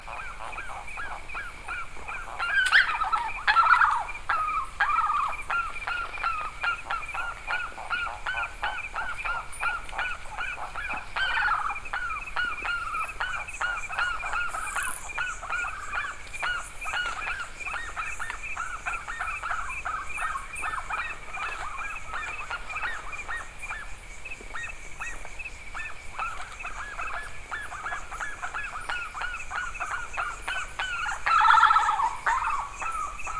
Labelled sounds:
Andean Guan (Penelope montagnii)
- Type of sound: call
- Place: Guaramacal NP, Trujillo, Venezuela
- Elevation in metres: 1600
- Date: 1997-12-29 18:00
- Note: ID certainty 100%. (Archiv. tape 62 side B track 42 seq. B)